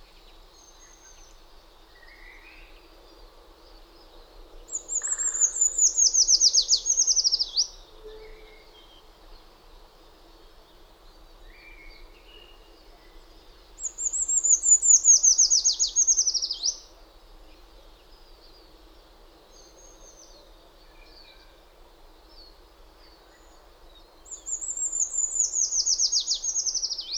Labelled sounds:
Eurasian Treecreeper (Certhia familiaris)